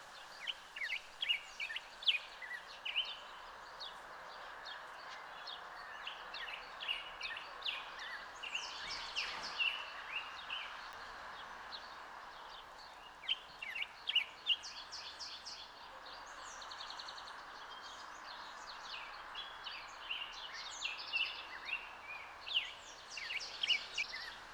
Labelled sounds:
Black-headed Grosbeak (Pheucticus melanocephalus)
- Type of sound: song